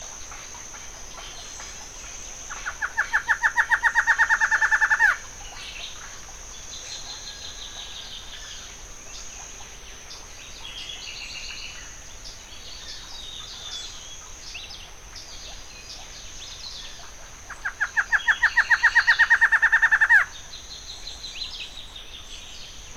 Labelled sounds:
Barred Antshrike (Thamnophilus doliatus)
- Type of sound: song
- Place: Casa Maria, Carabobo, Venezuela
- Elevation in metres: 700
- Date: 2003-07-22 08:00
- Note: ID certainty 100%. (Archiv. tape 171 side A track 24 seq. A)